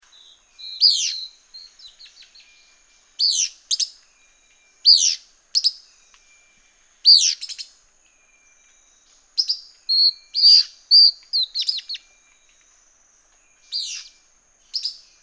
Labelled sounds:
Esmeraldas Antbird (Sipia nigricauda)
- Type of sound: call, song
- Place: La Union Road, 6.5 km NW of Alto Tambo, Esmeraldas, Ecuador
- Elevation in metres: 600
- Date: 2012-02-21 09:20
- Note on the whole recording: response to playback. Calls from a pair of birds (mostly from the male), with loud song from the female bird interspersed throughout. A third bird was moving around the area, though I couldn't see it well enough to tell if it was this species or Stub-tailed Antbird, which I saw shortly thereafter